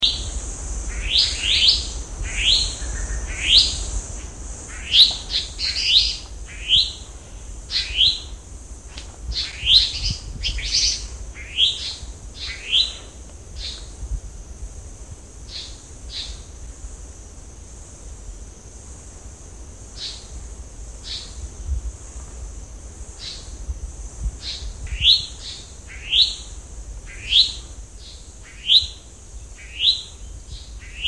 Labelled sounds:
Streaked Fantail (Rhipidura verreauxi)
- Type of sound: alarm call, call
- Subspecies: verreauxi
- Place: Parc Provincial de La Riviere bleue, New Caledonia, France
- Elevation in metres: 550
- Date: 1998-12-12 09:00